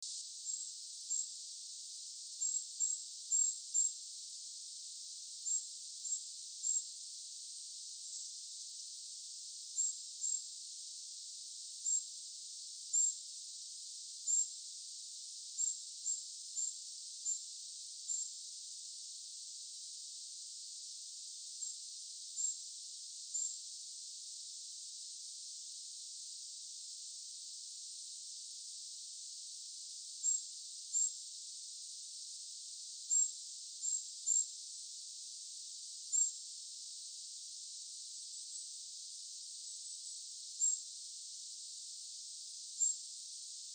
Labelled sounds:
Goldcrest (Regulus regulus)
- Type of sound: call
- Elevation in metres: 500
- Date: 2016-10-24 18:30
- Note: " frightening call" -- "in mixed forest - sound was trapped